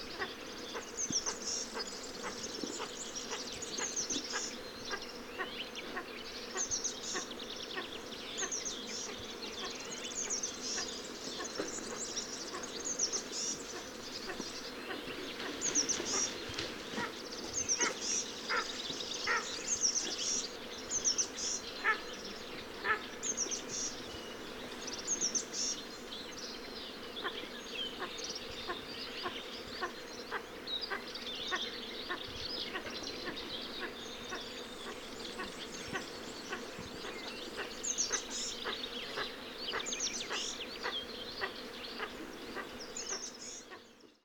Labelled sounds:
Spanish Imperial Eagle (Aquila adalberti)
- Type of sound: call